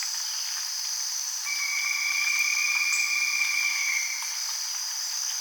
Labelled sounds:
Pileated Woodpecker (Dryocopus pileatus)
- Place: Hendrix Habitat - Fairview, Williamson County, Tennessee, United States
- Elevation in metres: 260
- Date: 2020-08-13 07:00